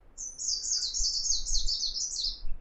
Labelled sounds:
Greenish Warbler (Phylloscopus trochiloides)
- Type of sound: song
- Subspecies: viridanus
- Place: Christiansø, Ertholmene, Capital Region of Denmark, Denmark
- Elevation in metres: 10
- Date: 2020-06-01 07:14
- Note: Filter: Noise redution and Amplify. A total of 3 males made territory with singing and hunting for each other. Probably 1-3 breeding pairs